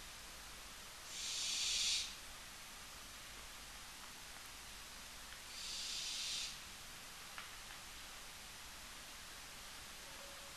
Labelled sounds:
Western Barn Owl (Tyto alba)
- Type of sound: begging call